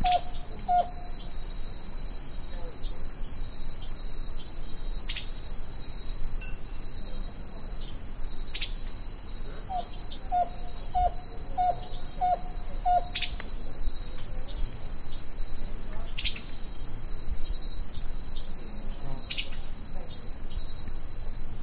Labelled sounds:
White-lored Antpitta (Hylopezus fulviventris)
- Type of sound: song